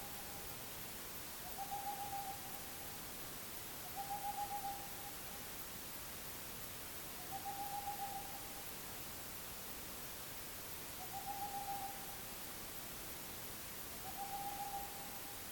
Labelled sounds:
Boreal Owl (Aegolius funereus)